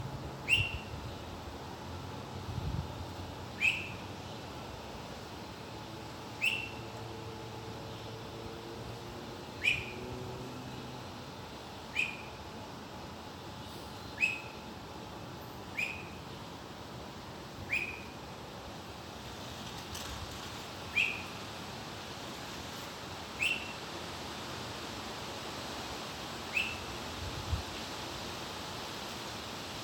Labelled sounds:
Blue-faced Honeyeater (Entomyzon cyanotis)
- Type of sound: begging call
- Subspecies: albipennis
- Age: juvenile
- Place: Charles Darwin University, Darwin Municipality, Northern Territory, Australia
- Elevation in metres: 10
- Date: 2022-06-18 12:56
- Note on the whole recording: begging calls from one of a pair of full-fledged juveniles attending a foraging adult